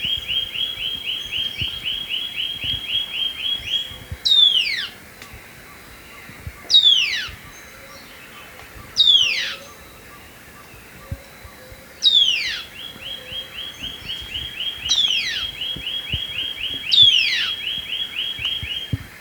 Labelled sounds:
Dot-backed Antbird (Hylophylax punctulatus)
- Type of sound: song